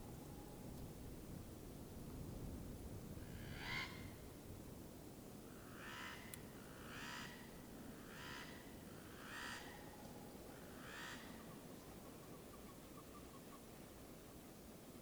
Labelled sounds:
Spotted Nutcracker (Nucifraga caryocatactes)
- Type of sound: call
- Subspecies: caryocatactes
- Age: adult
- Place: Elkšņi, Elkšņu pagasts, Viesīte Municipality, Latvia
- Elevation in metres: 100
- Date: 2021-03-06 09:21